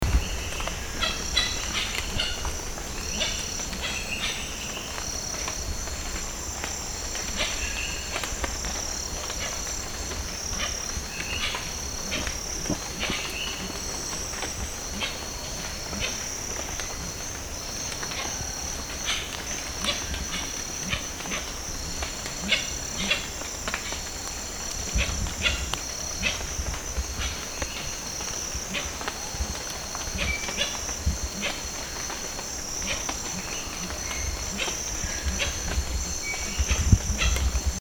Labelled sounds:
Grey-winged Trumpeter (Psophia crepitans)
- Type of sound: call
- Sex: female, male
- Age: adult
- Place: Manaus, Amazonas, Brazil
- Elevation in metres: 120
- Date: 2022-09-10 07:00